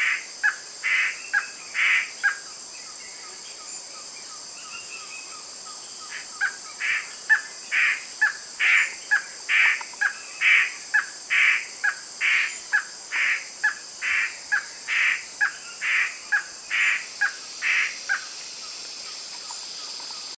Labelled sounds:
Grey Antbird (Cercomacra cinerascens)
- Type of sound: song